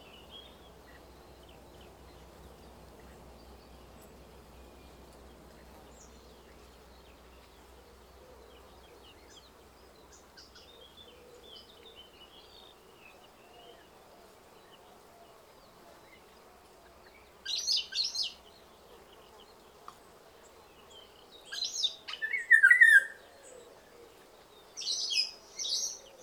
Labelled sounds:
Eurasian Golden Oriole (Oriolus oriolus)